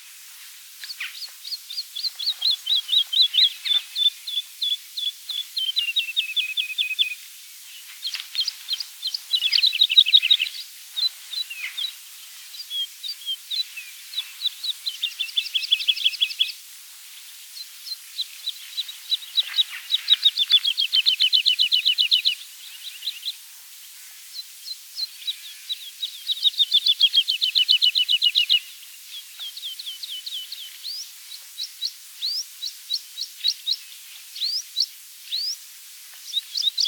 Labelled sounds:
Woodlark (Lullula arborea)
- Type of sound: song
- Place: Meynes, Gard, Occitanie, France
- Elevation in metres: 70
- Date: 2017-04-12 20:00